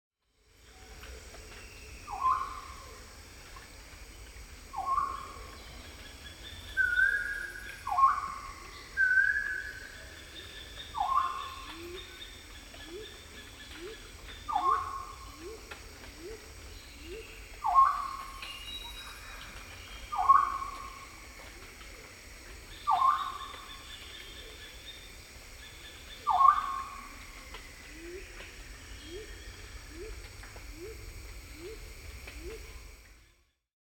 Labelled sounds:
New Guinea Friarbird (Philemon novaeguineae)
- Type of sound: call
- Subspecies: novaeguineae
- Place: near Malagufuk, Klasow Valley, Sorong, Papua Barat, Indonesia
- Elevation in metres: 100
- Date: 2019-08-19 16:00